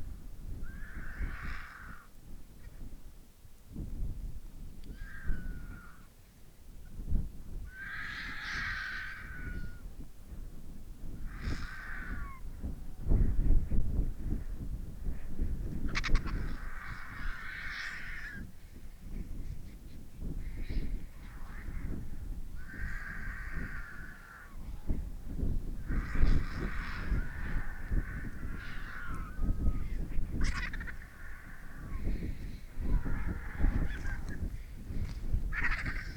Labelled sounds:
Griffon Vulture (Gyps fulvus)
- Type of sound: call